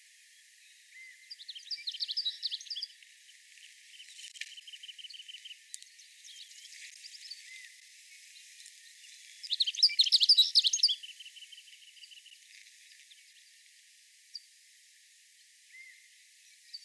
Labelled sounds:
Bell's Sparrow (Artemisiospiza belli)